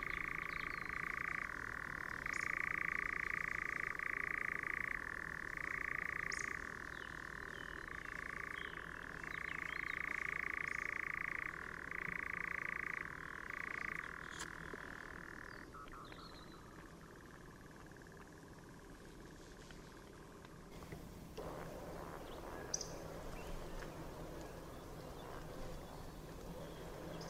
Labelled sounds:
European Nightjar (Caprimulgus europaeus)
- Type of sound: song